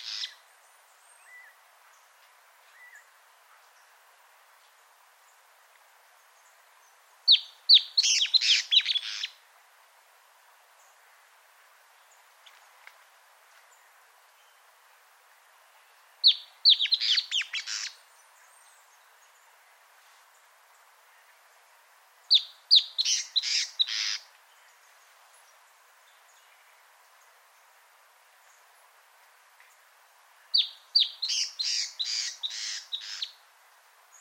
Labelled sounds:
Streak-headed Antbird (Drymophila striaticeps)
- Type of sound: song